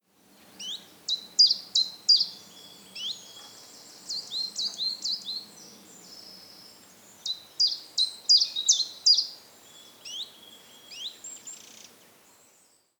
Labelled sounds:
Common Chiffchaff (Phylloscopus collybita)
- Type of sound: call, song
- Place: Fridefont, Cantal, Auvergne Rhône-Alpes, France
- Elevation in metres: 800
- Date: 2016-04-10 10:00